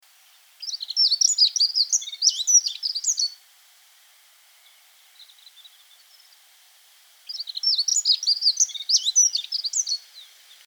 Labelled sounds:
Dunnock (Prunella modularis)
- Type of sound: song
- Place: Gentbrugse Meersen (south), Destelbergen, Oost-Vlaanderen, Belgium
- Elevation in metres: 0
- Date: 2017-03-07